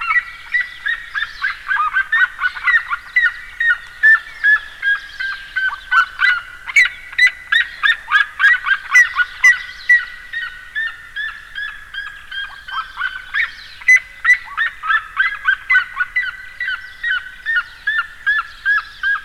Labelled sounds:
Red-legged Seriema (Cariama cristata)
- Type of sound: song